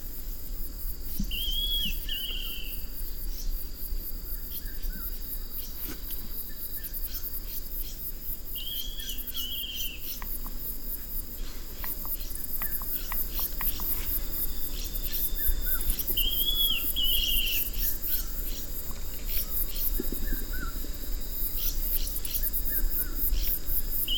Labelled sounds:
Montane Nightjar (Caprimulgus poliocephalus)
- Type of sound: song
- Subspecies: ruwenzorii
- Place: Ruhija, Bwindi Impenetrable Forest, Kisoro, Western Region, Uganda
- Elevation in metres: 2400
- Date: 2020-03-03 19:00